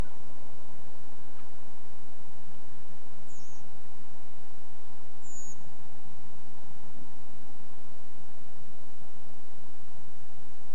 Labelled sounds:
Redwing (Turdus iliacus)
- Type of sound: nocturnal flight call
- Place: Ballyvoge, Cork, County Cork, Ireland
- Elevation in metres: 50
- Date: 2021-11-02 04:00